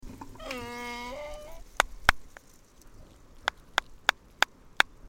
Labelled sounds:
Laysan Albatross (Phoebastria immutabilis)
- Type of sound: call, duet
- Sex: female, male
- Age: adult
- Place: Isla Clarion, Mexico
- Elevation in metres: 10
- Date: 2022-03-05 15:30
- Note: call, clappering bill